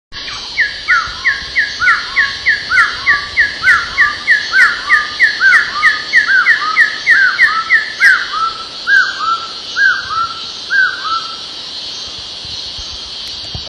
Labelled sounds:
Hainan Partridge (Arborophila ardens)
- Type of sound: song
- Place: Jianfengling Nature Reserve, Hainan Island, China
- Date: 2013-06-06